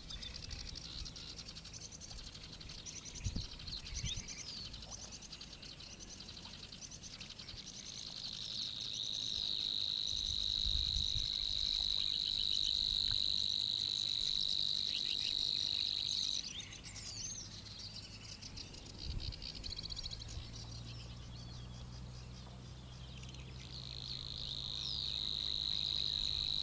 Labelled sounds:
Savi's Warbler (Locustella luscinioides)
- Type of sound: song